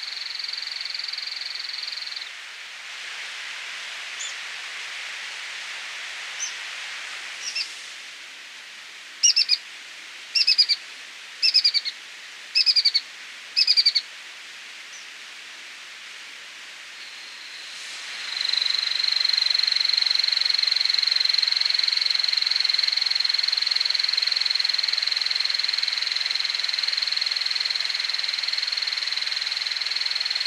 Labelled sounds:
Trilling Tapaculo (Scytalopus parvirostris)